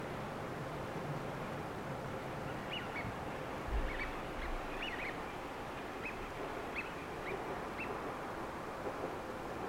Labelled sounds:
Eurasian Wigeon (Mareca penelope)
- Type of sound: nocturnal flight call
- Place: Great Britain (near London), Greater London, England, United Kingdom
- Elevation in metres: 70
- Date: 2021-03-07 21:47